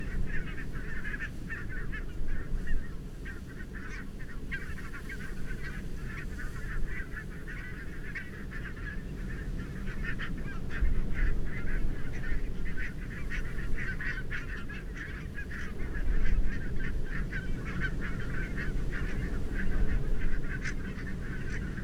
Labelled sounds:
Barnacle Goose (Branta leucopsis)
- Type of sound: call, flight call
- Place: Ruthwell, Dumfries and Galloway, Scotland, United Kingdom
- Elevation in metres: 10
- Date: 2022-02-03 14:52